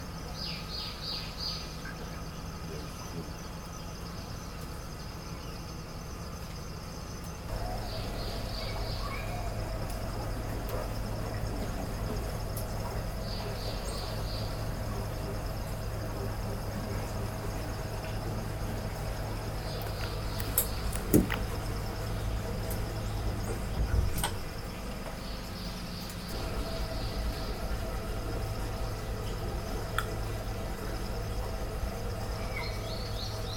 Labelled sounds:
Mangrove Vireo (Vireo pallens)
- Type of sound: masl approx call
- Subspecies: pallens
- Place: Tarcoles River mouth, Costa Rica
- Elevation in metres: 2
- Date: 2020-03-04 07:30